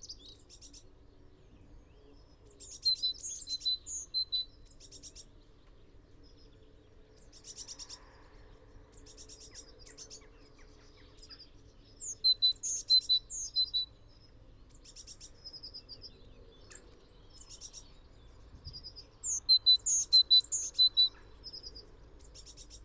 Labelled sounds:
Great Tit (Parus major)
- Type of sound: call